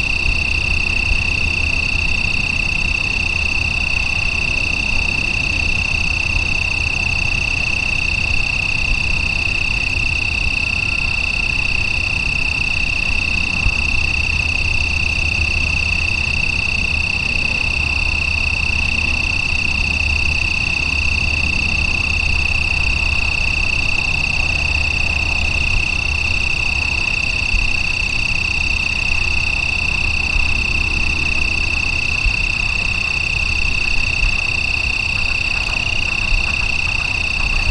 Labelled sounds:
Black-horned tree cricket (Oecanthus nigricornis)
- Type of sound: calling song